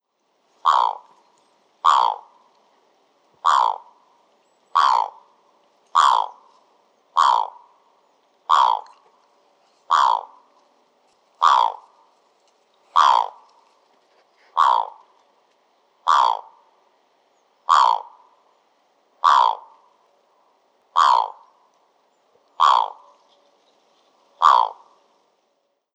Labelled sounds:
Black-throated Loon (Gavia arctica)
- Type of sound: alarm call
- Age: adult
- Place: Stor-Bränntjärnmyran, Vindeln Municipality, Västerbottens län, Sweden
- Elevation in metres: 220
- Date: 2021-09-20 09:00